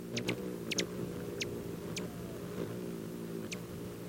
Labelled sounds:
Lucifer Sheartail (Calothorax lucifer)
- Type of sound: call
- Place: Terlingua, Brewster County, Texas, United States
- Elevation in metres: 900
- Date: 2015-03-26 12:30